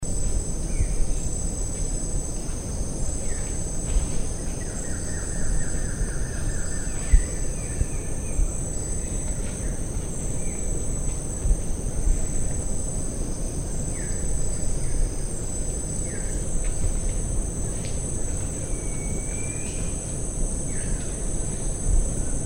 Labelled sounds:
Scarlet-rumped Cacique (Cacicus microrhynchus)
- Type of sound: song
- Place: Bahía Solano, Choco, Colombia
- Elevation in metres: 20
- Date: 2012-11-22 08:30